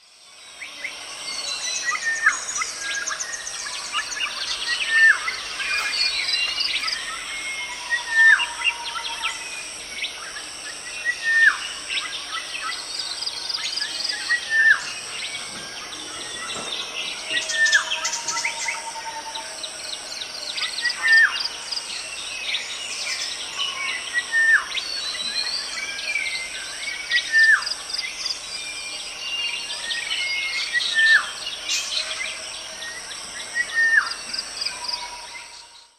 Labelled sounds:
Dark-throated Oriole (Oriolus xanthonotus)
- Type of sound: song
- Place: Jerantut, Pahang, Malaysia
- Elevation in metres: 150
- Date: 2014-02-04 07:00